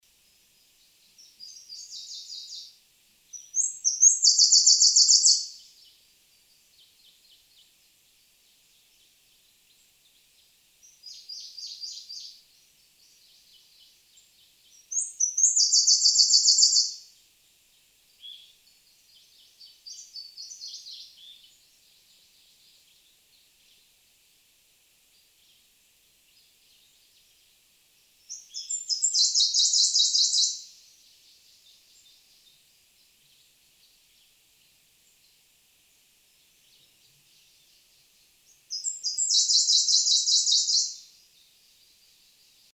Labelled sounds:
Claudia's Leaf Warbler (Phylloscopus claudiae)
- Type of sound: song
- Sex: male
- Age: adult
- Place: Wuling Shan Nature Reserve, Hebei Province, China
- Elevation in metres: 1700
- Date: 2019-08-18 06:45